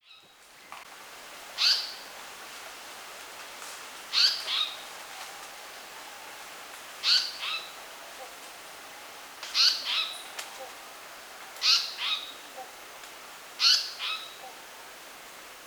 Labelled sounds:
Blyth's Paradise Flycatcher (Terpsiphone affinis)
- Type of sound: call
- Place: Khlong Yee Substation, Khlong Saeng Wildlife Sanctuary, Suratthani Province, Thailand
- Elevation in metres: 100
- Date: 2016-02-13 08:20